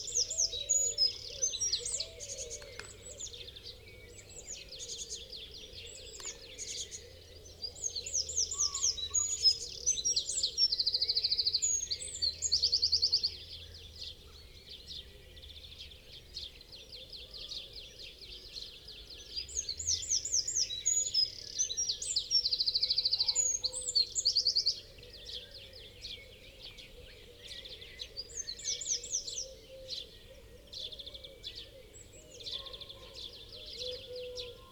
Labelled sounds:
Eurasian Wren (Troglodytes troglodytes)
- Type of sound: song